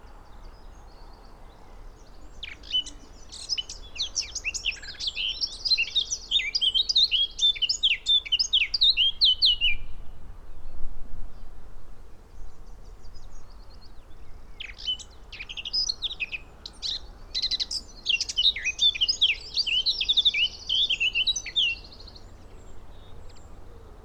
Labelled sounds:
Eurasian Blackcap (Sylvia atricapilla)
- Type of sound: song